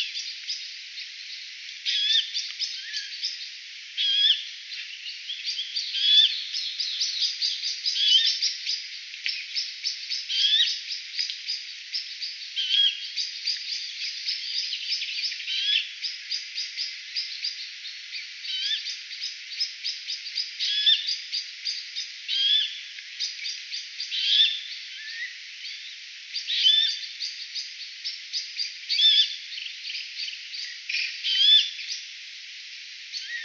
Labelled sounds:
Eurasian Coot (Fulica atra)
- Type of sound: call